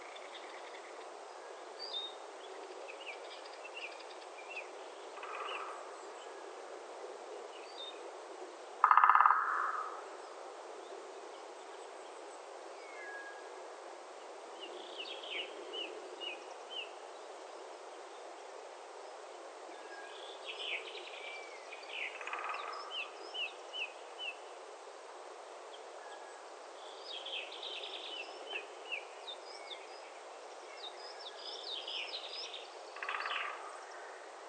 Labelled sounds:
Great Spotted Woodpecker (Dendrocopos major)